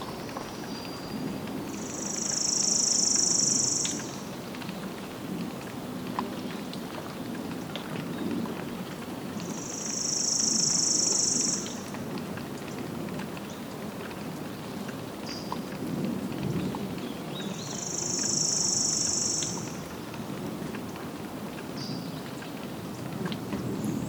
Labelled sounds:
Worm-eating Warbler (Helmitheros vermivorum)
- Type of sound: song
- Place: Nada Tunnel, Red River Gorge, Kentucky, United States
- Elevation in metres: 380
- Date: 2018-05-04 8:10